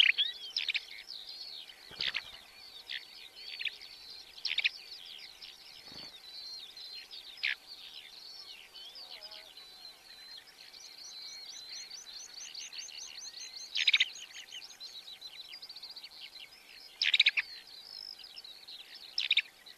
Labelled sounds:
Eurasian Skylark (Alauda arvensis)